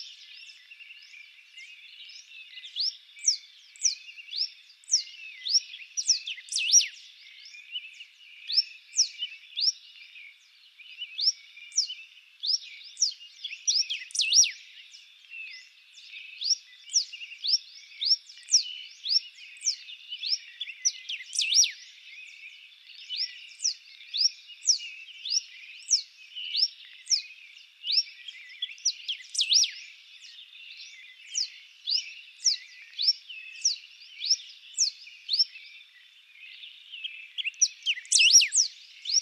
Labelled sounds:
Blue-and-yellow Tanager (Rauenia bonariensis)
- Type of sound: dawn song